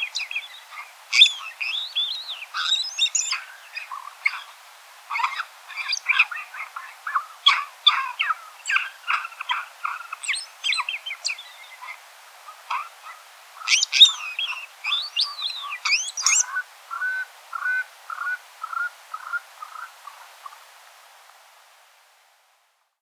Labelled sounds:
Wattled Starling (Creatophora cinerea)
- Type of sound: call